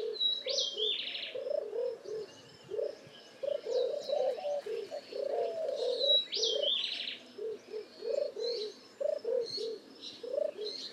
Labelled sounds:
Russet-crowned Motmot (Momotus mexicanus)